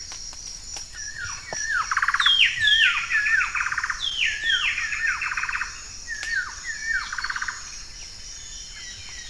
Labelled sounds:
Coraya Wren (Pheugopedius coraya)
- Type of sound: song
- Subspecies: herberti
- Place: Carajás, Salobo area, Pará, Brazil
- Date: 2005-01-14 09:15
- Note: ID certainty 100%. (Archiv. tape 354 side A track 9 seq. C)